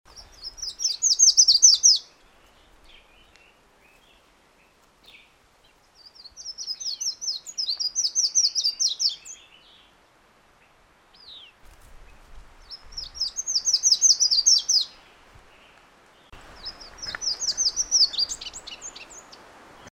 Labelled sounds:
Slate-throated Whitestart (Myioborus miniatus)
- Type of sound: song
- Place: Sheep Farm Area, Volcán Barú Road, Panama
- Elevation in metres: 2200
- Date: 2011-04-29